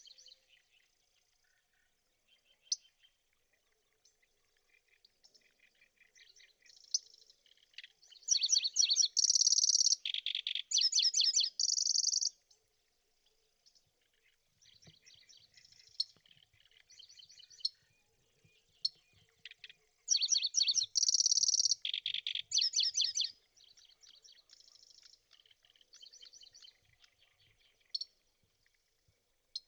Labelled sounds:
Pallas's Grasshopper Warbler (Helopsaltes certhiola)
- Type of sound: song